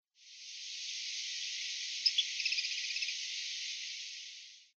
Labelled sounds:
Chestnut Piculet (Picumnus cinnamomeus)
- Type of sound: song
- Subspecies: cinnamomeus
- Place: Aprox 20 km al W de la ciudad de Riohacha, Municipio Riohacha, La Guajira, Colombia
- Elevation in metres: 10
- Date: 2000-11-01